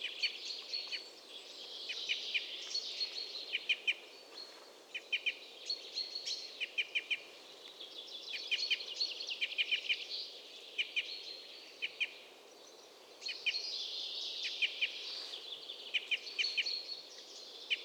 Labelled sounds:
Red Crossbill (Loxia curvirostra)